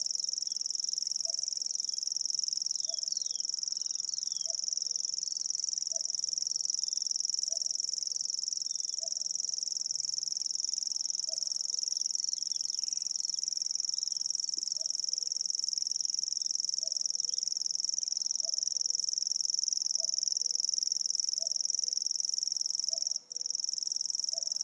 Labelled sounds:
Common Grasshopper Warbler (Locustella naevia)
- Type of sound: song